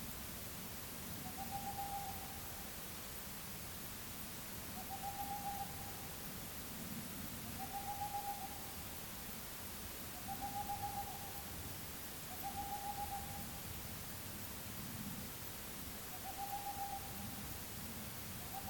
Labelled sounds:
Boreal Owl (Aegolius funereus)
- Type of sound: song